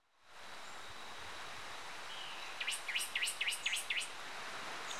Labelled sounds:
Providencia Vireo (Vireo approximans)
- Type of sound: call
- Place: San Andrés, Providencia, Archipelago of San Andres Providencia and Santa Catalina, Colombia
- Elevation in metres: 30
- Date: 2017-10-14 11:30